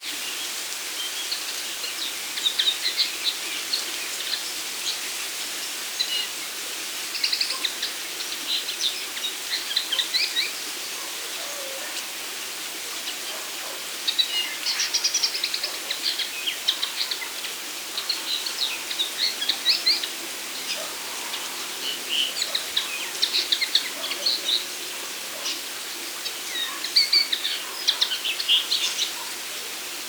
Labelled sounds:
Common Linnet (Linaria cannabina)
- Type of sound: song
- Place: Luz de Tavira (near Santa Luzia), Tavira, Faro, Portugal
- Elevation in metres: 10
- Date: 2019-01-11 16:00